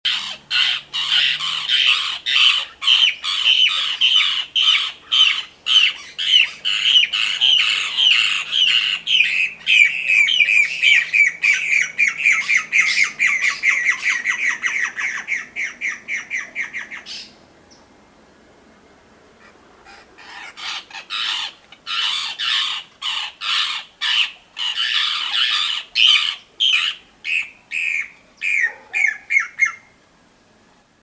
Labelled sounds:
Brown Cacholote (Pseudoseisura lophotes)
- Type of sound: song
- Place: La Cumbre, Cordoba, Argentina
- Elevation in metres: 1100
- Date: 2017-02-20 08:30